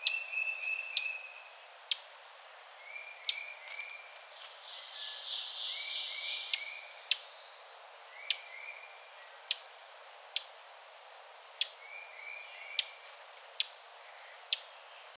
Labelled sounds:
Black-throated Blue Warbler (Setophaga caerulescens)
- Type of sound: call